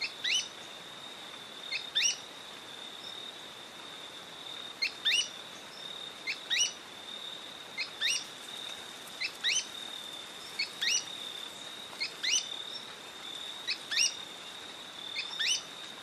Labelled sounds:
Azara's Spinetail (Synallaxis azarae)
- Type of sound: song